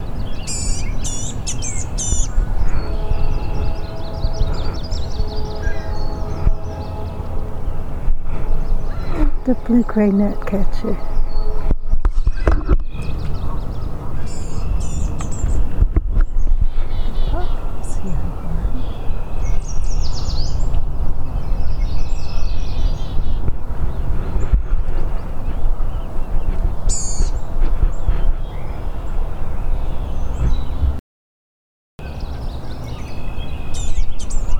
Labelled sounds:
Blue-grey Gnatcatcher (Polioptila caerulea)
- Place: Wells Township (near Wells), Delta County, Michigan (North Shore Boat Launch, Escanaba), United States
- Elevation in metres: 180
- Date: 2021-05-10 08:30
- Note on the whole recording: Bird is vocalizing with a mewing sound at very beginning of the recording, and does so intermittently throughout the recording. Converted from WAVE file to MP3. Edited out long quiet period and left 1 second silent space. Train whistle interferes. Bird was moving quickly from branch to branch in front of me in a shrub visible from the boardwalk next to the water, frequently cocking its tail to nearly 90 degrees. I did not see a second bird of its species. Temp. was about 33 degrees F., and its was clear at the time